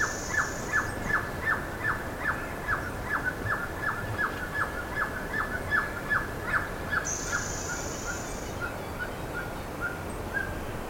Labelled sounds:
Andean Guan (Penelope montagnii)
- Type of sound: call